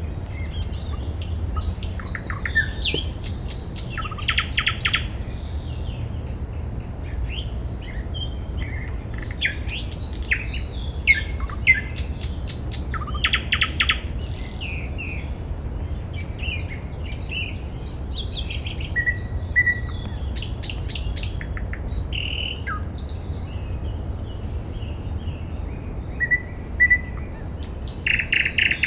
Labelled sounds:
Thrush Nightingale (Luscinia luscinia)
- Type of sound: song